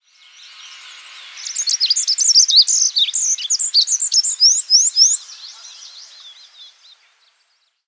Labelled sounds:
Olive-backed Pipit (Anthus hodgsoni)
- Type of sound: song
- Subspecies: hodgsoni
- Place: Tarkeghyang (near Helambu), Bagmati, Central Region, Nepal
- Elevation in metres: 2600
- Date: 2023-03-31 08:45
- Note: Same individual as XC790412